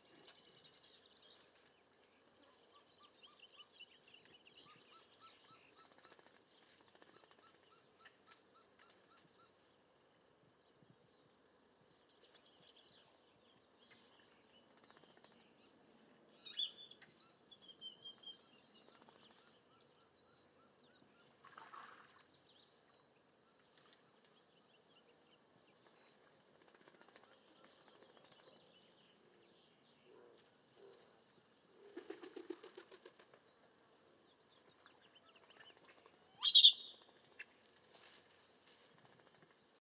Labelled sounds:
Great-tailed Grackle (Quiscalus mexicanus)